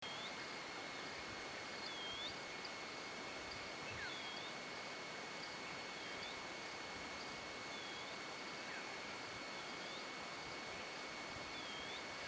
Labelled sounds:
Band-winged Nightjar (Systellura longirostris)
- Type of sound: call, song
- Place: Porto Estrela, Mato Grosso, Brazil
- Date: 2017-09-08 05:00
- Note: Hydropsalis longirostris